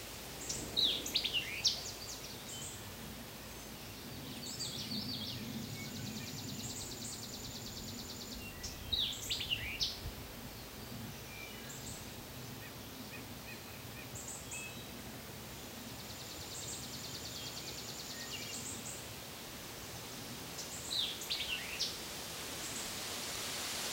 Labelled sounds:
White-eyed Vireo (Vireo griseus)
- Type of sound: song